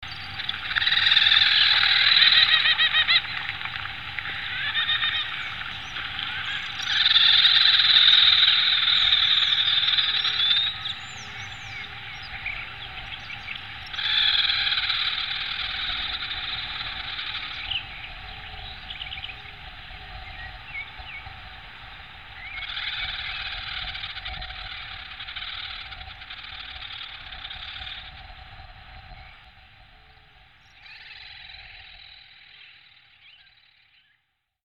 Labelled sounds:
Least Grebe (Tachybaptus dominicus)
- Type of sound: song
- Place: Jardim Botânico, Londrina - PR, Brazil
- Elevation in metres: 600
- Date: 2010-09-22 9:23
- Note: Lekking